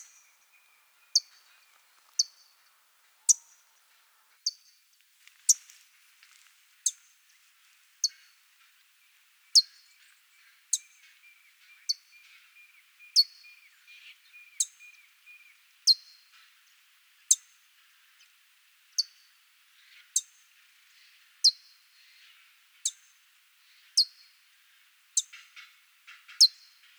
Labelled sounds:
Striped Sparrow (Oriturus superciliosus)
- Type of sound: call